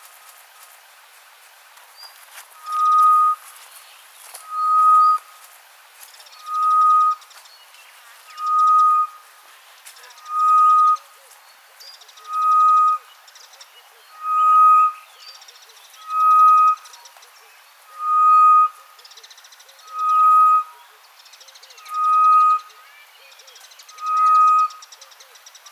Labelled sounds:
Grey-headed Bushshrike (Malaconotus blanchoti)
- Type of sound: song
- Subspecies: approximans
- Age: adult
- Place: East Shewa, Oromia, Ethiopia
- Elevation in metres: 1600
- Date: 2019-11-07 09:00
- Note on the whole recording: Calls from single individual in dense foliage of mid-storey trees. Compare to similar song recorded by Andrew Spencer at Awash National Park, XC268786